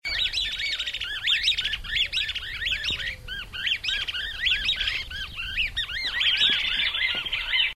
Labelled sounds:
Chapada Flycatcher (Guyramemua affine)
- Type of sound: song
- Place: Emas National Park, Goias state, Brazil
- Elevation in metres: 900
- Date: 2009-05-04